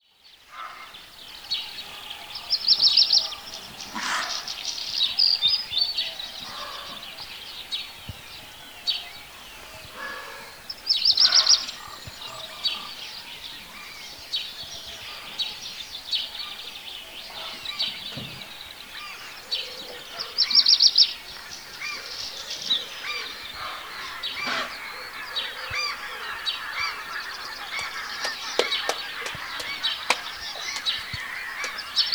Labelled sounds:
Black Redstart (Phoenicurus ochruros)
- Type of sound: song
- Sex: male
- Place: Haeska, Matsalu National Park, Estonia
- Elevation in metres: 0
- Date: 2019-04-21 06:15